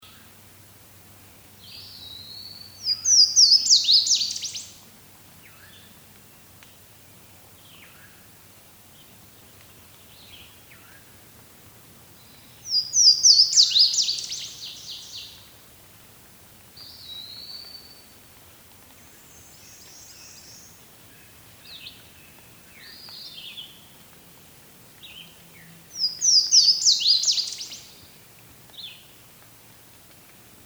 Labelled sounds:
Northern Waterthrush (Parkesia noveboracensis)
- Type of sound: song
- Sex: male
- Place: Lancy Brook Wetlands Brookline / Mason, Hillsborough County, New Hampshire, United States
- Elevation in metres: 120
- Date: 2018-05-28 09:00